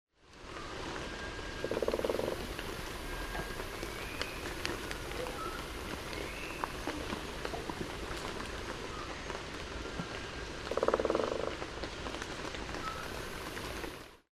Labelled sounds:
Yellow-crested Woodpecker (Chloropicus xantholophus)
- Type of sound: drumming
- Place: Royal Mile Budongo forest, Uganda
- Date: 2022-06-19 07:00